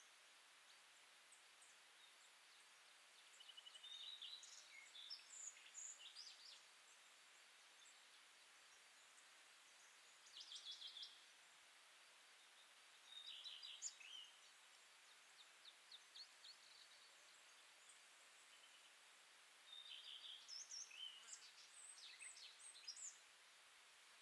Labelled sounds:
Common Redstart (Phoenicurus phoenicurus)